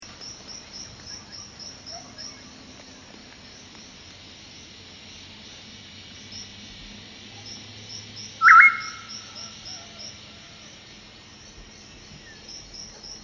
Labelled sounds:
Black-capped Tinamou (Crypturellus atrocapillus)
- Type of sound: Song
- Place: Buena Vista, Santa Cruz, Bolivia
- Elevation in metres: 325
- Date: 1994-12-08 8:00